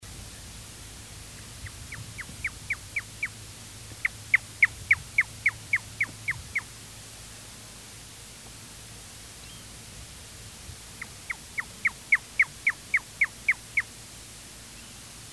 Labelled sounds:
Sandy Gallito (Teledromas fuscus)
- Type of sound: song
- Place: Salta: Tin Tin, PN Los Cardones, Argentina
- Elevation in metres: 2890
- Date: 2017-03-19 11:05
- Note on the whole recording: Ad and imm males singing. 4 birds, seemingly a pair with two fully grown young, ad and young male both singing, ad loudest, young male first singing 15 m away, then coming in to sing lower in same bush, frequently shaking wings in begging behaviour, ad male showing no aggression but shaking wings a few times. Echinopsis atacamensis cactus forest